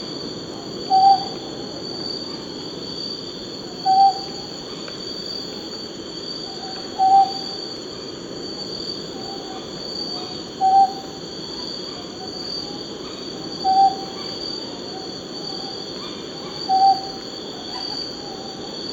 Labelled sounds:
Ryukyu Scops Owl (Otus elegans)
- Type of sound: call, duet
- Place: Orchid Island, Taiwan
- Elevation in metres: 60
- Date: 2020-04-21 19:30